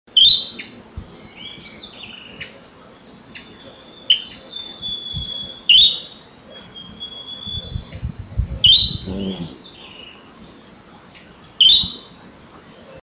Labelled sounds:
Scale-crested Pygmy Tyrant (Lophotriccus pileatus)
- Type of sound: call
- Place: Parque Nacional Cerros de Amotape - Tumbes, Peru
- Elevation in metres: 500
- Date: 2007-01-03 13:00